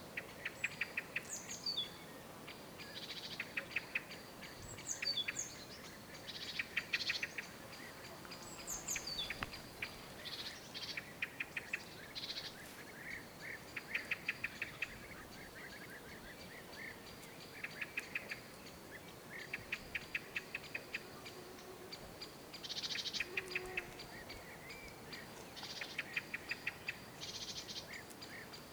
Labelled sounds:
Common Blackbird (Turdus merula)
- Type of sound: call